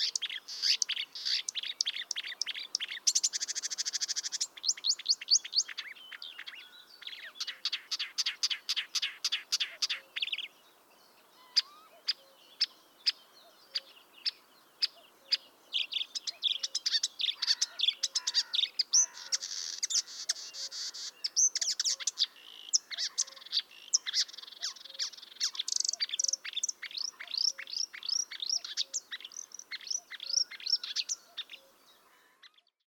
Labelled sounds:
Marsh Warbler (Acrocephalus palustris)
- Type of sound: song